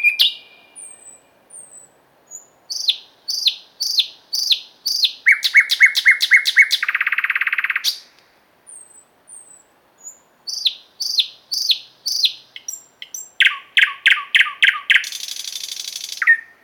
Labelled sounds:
Thrush Nightingale (Luscinia luscinia)
- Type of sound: song